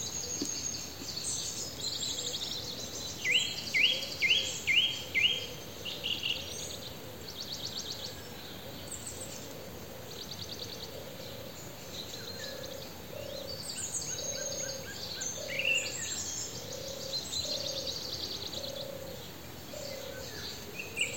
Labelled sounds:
Song Thrush (Turdus philomelos)
- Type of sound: song